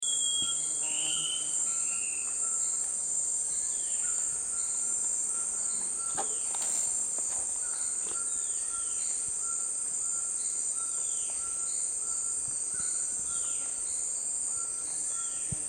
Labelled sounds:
Black-spotted Bare-eye (Phlegopsis nigromaculata)
- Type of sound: call, song
- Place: Cristalino Jungle Lodge, MT, Brazil
- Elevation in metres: 260
- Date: 2013-09-08 17:30